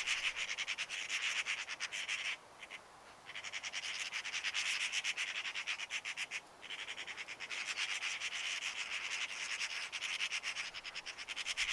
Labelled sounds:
Eurasian Magpie (Pica pica)
- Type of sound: call